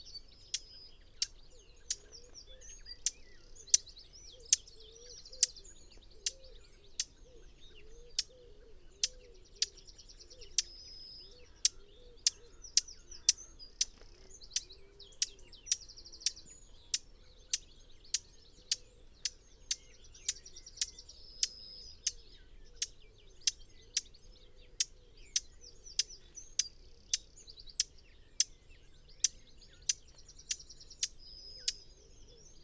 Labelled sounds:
Lesser Whitethroat (Curruca curruca)
- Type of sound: call
- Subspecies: curruca
- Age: adult
- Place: Ryedale District, (near Helperthorpe), North Yorkshire, England, United Kingdom
- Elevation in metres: 80
- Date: 2020-07-08 06:54
- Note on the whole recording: Lesser whitethroat call ... dpa 4060s in parabolic to MixPre3 ... not edited ... background noise